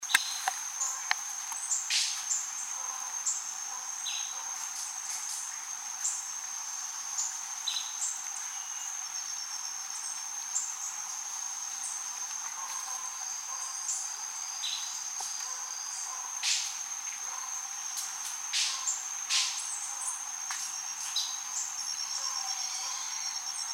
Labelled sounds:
White-bearded Manakin (Manacus manacus)
- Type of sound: call
- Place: Milpe Garden, Ecuador
- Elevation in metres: 400
- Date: 2014-12-25 02:30
- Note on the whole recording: I could hear the bird/s lekking but could not have gone to see the bird as they were beyond some thicket